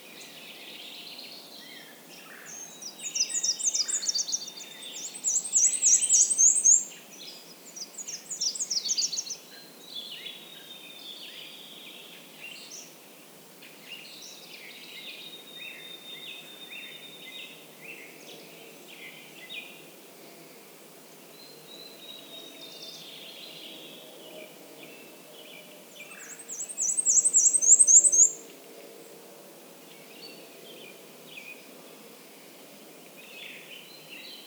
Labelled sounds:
Black-and-white Warbler (Mniotilta varia)